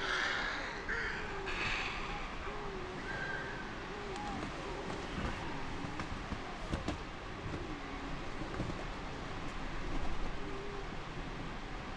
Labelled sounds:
Balearic Shearwater (Puffinus mauretanicus)